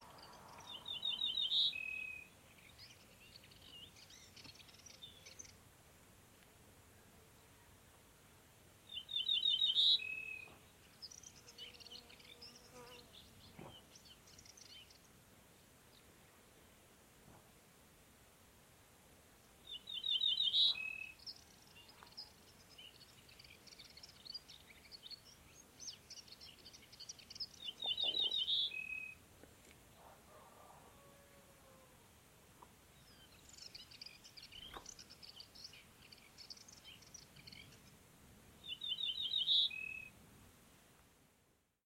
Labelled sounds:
Ortolan Bunting (Emberiza hortulana)
- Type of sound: song
- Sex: male
- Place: Opština Ulcinj, Montenegro
- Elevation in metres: 460
- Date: 2017-04-28 10:00